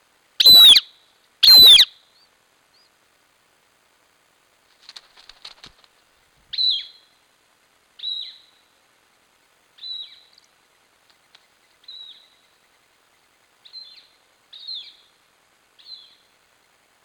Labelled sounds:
Hen Harrier (Circus cyaneus)
- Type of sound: call
- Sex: female
- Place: Loukhsky District, Republic of Karelia, Russian Federation
- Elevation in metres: 60
- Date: 2019-07-09 22:00
- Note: Trail cam by the nest, probably reacition for the male with prey